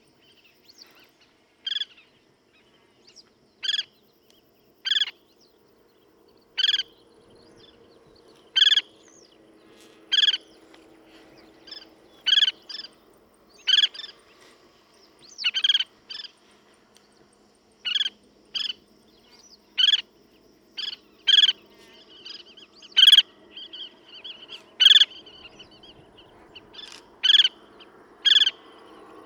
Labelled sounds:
Collared Pratincole (Glareola pratincola)
- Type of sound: call, flight call
- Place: Arles, Bouches-du-Rhône, Provence-Alpes-Côte d'Azur, France
- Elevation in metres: 0
- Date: 2017-07-09 16:00